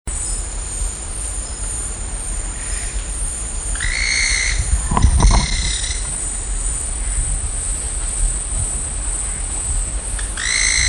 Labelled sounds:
Helmeted Pygmy Tyrant (Lophotriccus galeatus)
- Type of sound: song
- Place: Cristalino Jungle Lodge, MT, Brazil
- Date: 2001-04-25 10:35